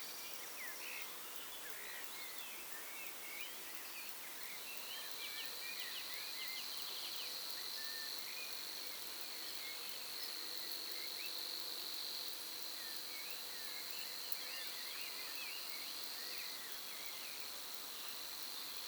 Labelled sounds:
Savi's Warbler (Locustella luscinioides)